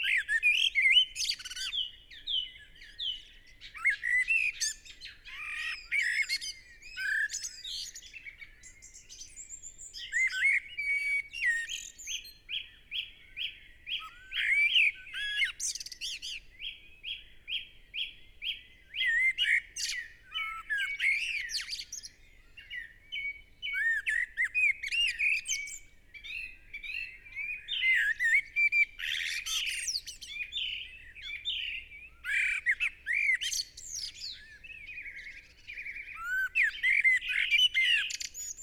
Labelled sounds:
Common Blackbird (Turdus merula)
- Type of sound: song